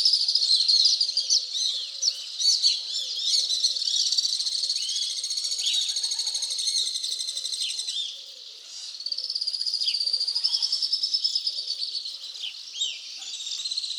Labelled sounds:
Alpine Swift (Tachymarptis melba)